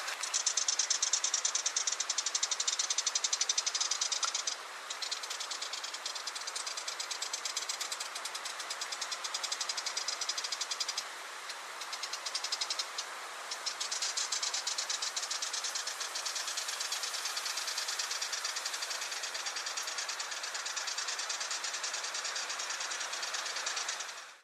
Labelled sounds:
Sardinian Warbler (Curruca melanocephala)
- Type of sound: alarm call